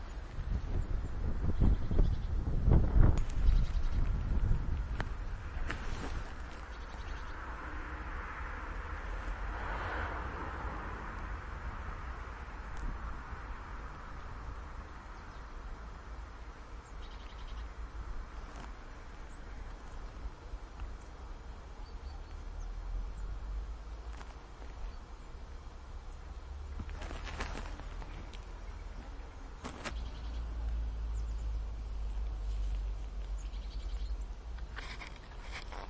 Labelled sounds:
Eurasian Blue Tit (Cyanistes caeruleus)
- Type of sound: call
- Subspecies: caeruleus
- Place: Gmina Kęty (near Kęty), Powiat oświęcimski, Małopolskie, Poland
- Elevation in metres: 280
- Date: 2022-02-21 14:40